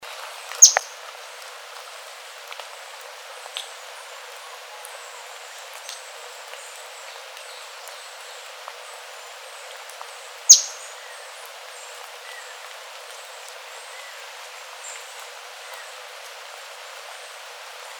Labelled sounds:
Flavescent Flycatcher (Myiophobus flavicans)
- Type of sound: call
- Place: Cabañas San Isidro, Cosanga, Napo, Ecuador
- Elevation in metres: 2130
- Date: 2009-07-10 11:50
- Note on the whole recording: Natural calls from a bird about 3-4m up in small trees over entrance road of lodge